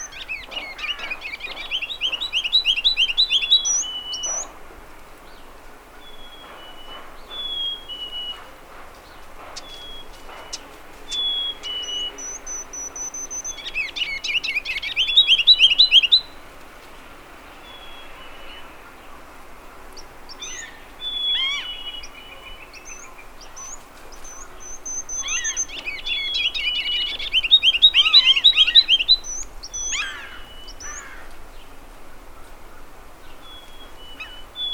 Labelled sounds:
Ruby-crowned Kinglet (Corthylio calendula)
- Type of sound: song